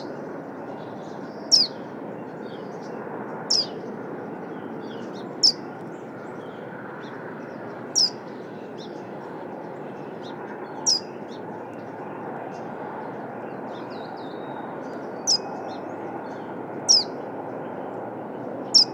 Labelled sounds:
Verdin (Auriparus flaviceps)
- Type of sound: call